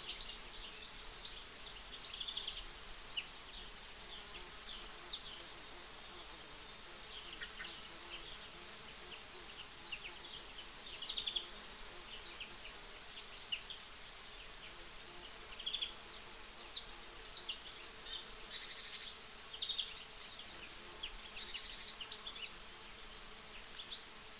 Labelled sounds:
European Greenfinch (Chloris chloris)
- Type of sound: call